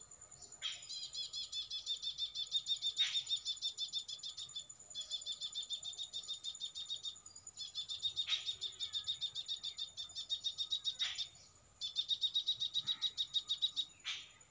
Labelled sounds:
Ashy Prinia (Prinia socialis)
- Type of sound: call
- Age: adult
- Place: Sahyadri Conservation & Research Organization, Shirgaon, India
- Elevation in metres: 60
- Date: 2022-09-25 16:30
- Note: An individual roaming in open scrubland